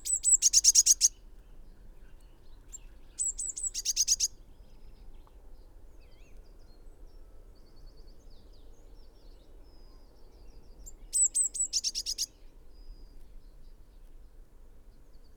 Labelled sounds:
Eurasian Blue Tit (Cyanistes caeruleus)
- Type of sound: song